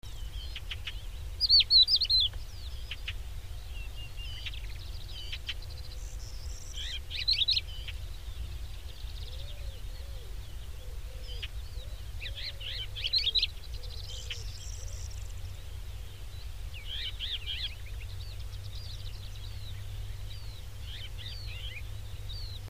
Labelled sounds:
Crested Lark (Galerida cristata)
- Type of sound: call, flight call
- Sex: female, male
- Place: el planerón, belchite, zaragoza, aragón, Spain
- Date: 2017-04-25
- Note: Pareja en su zona de nidificación. Grabado en una zona de estepa llana con hierba y matorral ralos donde existe una gran concentración de aláudidos